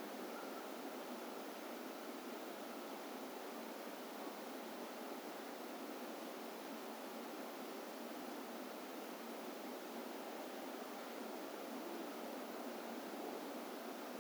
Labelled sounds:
Eurasian Eagle-Owl (Bubo bubo)
- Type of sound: call